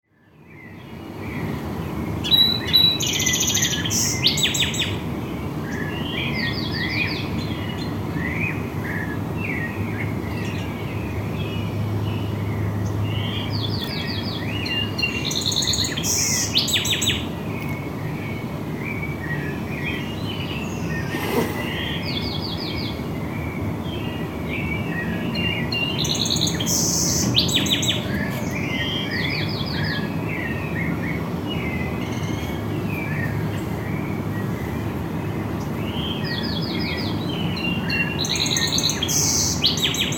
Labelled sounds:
Song Sparrow (Melospiza melodia)
- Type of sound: song
- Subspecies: mexicana
- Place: Álvaro Obregón, Ciudad de México, Mexico
- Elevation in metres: 2300
- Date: 2022-04-10 05:58